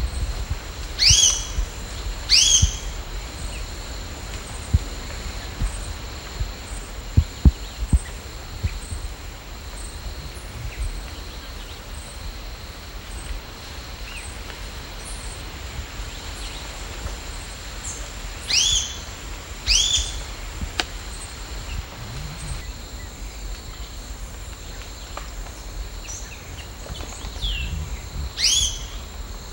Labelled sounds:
Zimmer's Flatbill (Tolmomyias assimilis)
- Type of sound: song